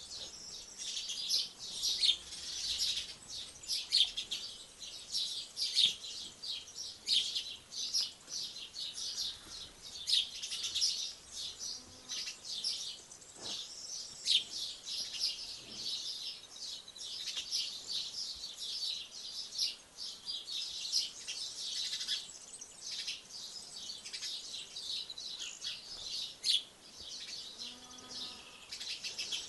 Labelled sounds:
House Sparrow (Passer domesticus)